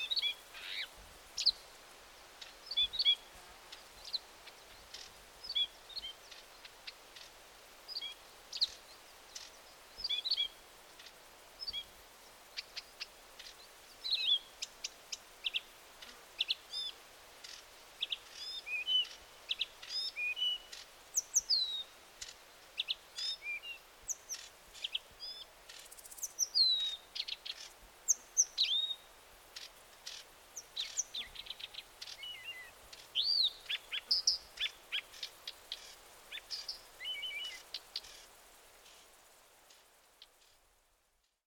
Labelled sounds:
Blyth's Reed Warbler (Acrocephalus dumetorum)